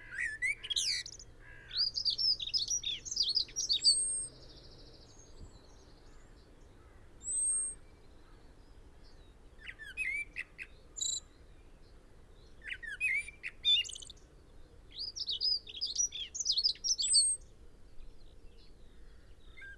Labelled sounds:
Common Blackbird (Turdus merula)